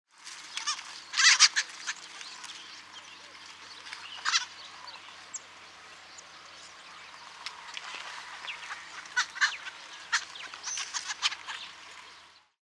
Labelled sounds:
White-rumped Babbler (Turdoides leucopygia)
- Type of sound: call
- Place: Aliyu Amba area, Ethiopia
- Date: 2015-12-03 9:00